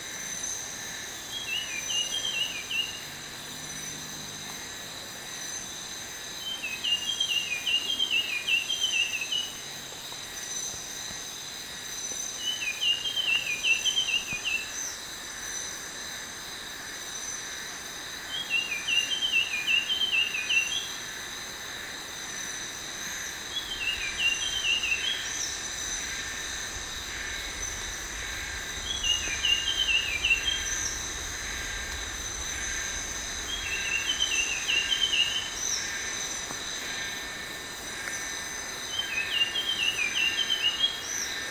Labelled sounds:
Pale Blue Flycatcher (Cyornis unicolor)
- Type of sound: song